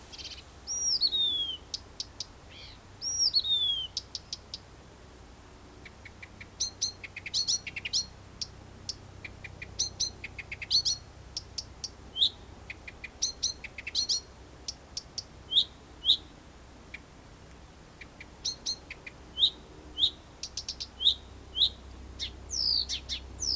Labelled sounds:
Blyth's Reed Warbler (Acrocephalus dumetorum)
- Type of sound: song
- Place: Ylioppilaskylä, Turku, Southwest Finland, Finland
- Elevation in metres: 10
- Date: 2021-07-01 01:14